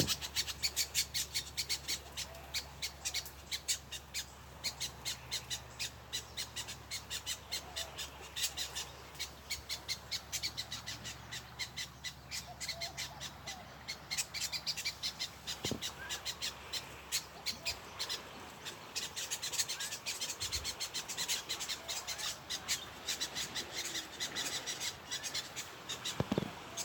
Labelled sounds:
Brown Honeyeater (Lichmera indistincta)
- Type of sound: song